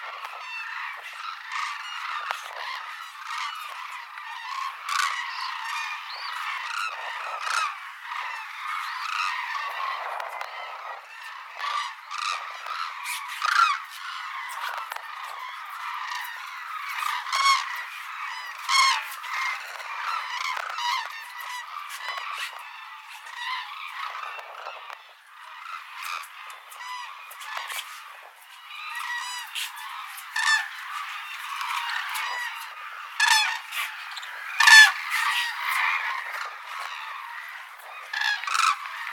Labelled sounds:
Hooded Crane (Grus monacha)
- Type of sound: flight call